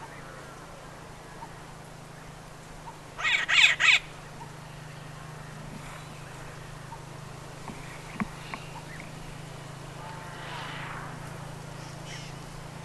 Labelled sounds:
Black-lored Babbler (Turdoides sharpei)
- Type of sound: call